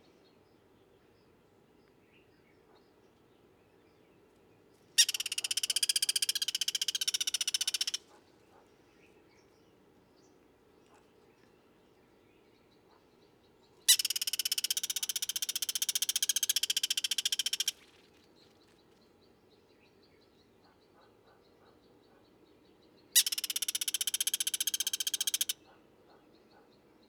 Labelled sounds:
Crested Barbet (Trachyphonus vaillantii)
- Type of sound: song